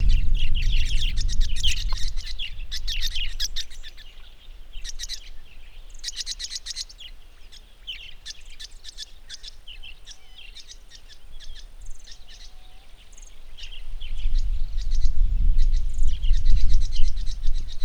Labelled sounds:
Grey-headed Lovebird (Agapornis canus)
- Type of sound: call
- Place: Northeast Montagne des Français, Madagascar
- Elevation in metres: 140
- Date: 2021-06-21 12:30